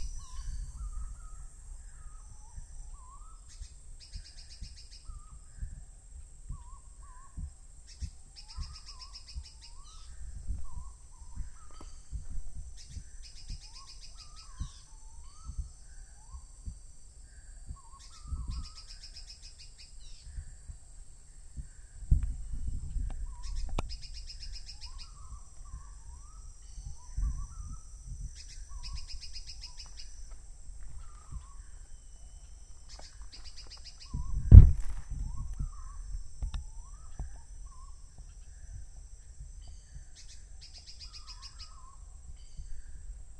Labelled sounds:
Tawny-faced Gnatwren (Microbates cinereiventris)
- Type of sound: call